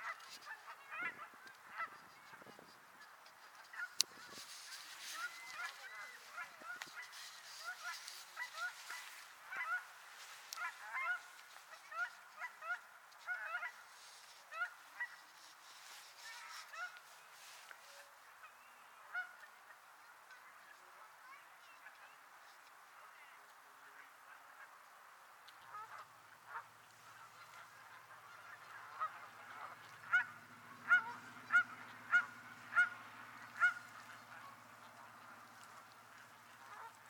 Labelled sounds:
Cackling Goose (Branta hutchinsii)